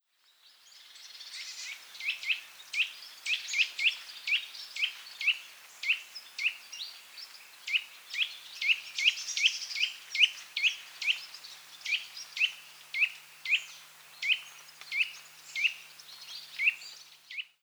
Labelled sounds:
Eurasian Nuthatch (Sitta europaea)
- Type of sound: call
- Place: Palupõhja, Puhja Parish, Tartu maakond, Estonia
- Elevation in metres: 40
- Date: 2020-09-05 07:00
- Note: djut-calls, hpf